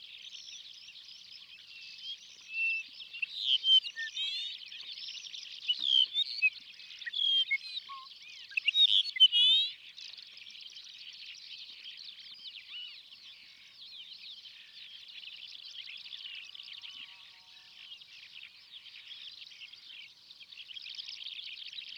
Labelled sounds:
Dupont's Lark (Chersophilus duponti)
- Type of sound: song
- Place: Campo de Belchite (near Codo), Zaragoza, Aragon, Spain
- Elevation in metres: 260
- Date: 2022-05-19 06:00